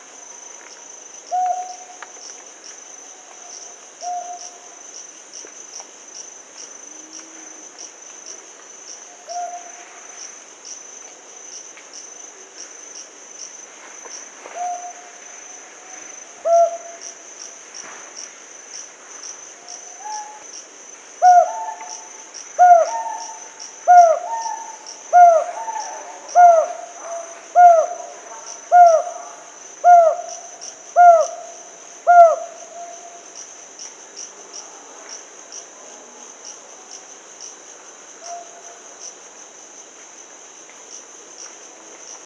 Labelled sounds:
Pemba Scops Owl (Otus pembaensis)